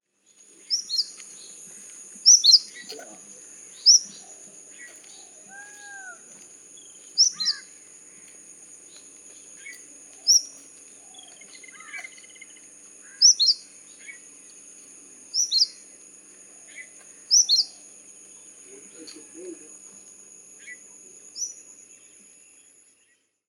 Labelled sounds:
Indian Robin (Copsychus fulicatus)
- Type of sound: call
- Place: Keezhanthoor, Idukki, Kerala, India
- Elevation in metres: 600
- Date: 2022-07-24 07:00